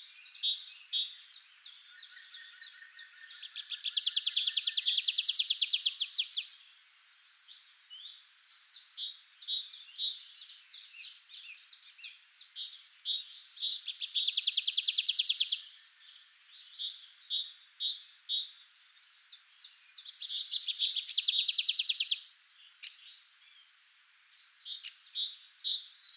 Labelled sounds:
Tree Pipit (Anthus trivialis)
- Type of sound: song